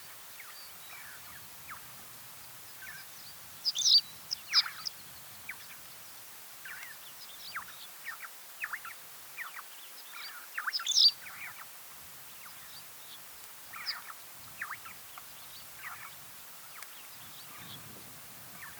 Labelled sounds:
Blyth's Pipit (Anthus godlewskii)
- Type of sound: song